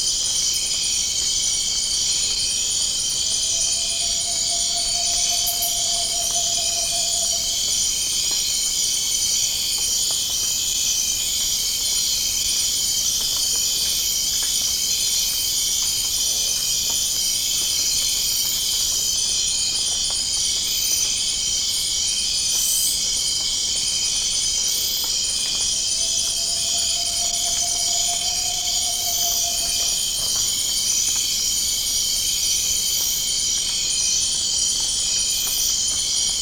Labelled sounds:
Tawny-bellied Screech Owl (Megascops watsonii)
- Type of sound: song